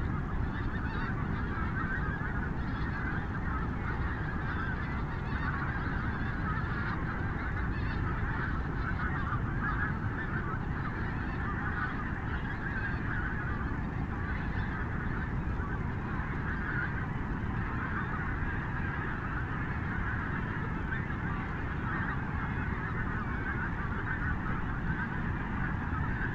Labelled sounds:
Pink-footed Goose (Anser brachyrhynchus)